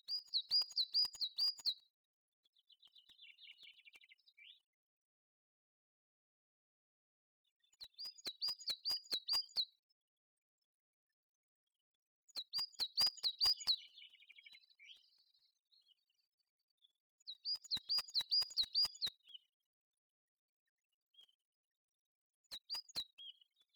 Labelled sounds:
Coal Tit (Periparus ater)
- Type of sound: song